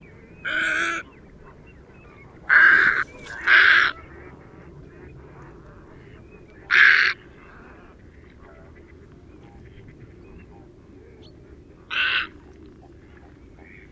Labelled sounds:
Little Egret (Egretta garzetta)
- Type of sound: flight calls (alarm?)
- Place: Diaccia Botrona marsh, Castiglione della Pescaia, Italy
- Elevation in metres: 0
- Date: 2010-11-24 14:30
- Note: I have flushed the bird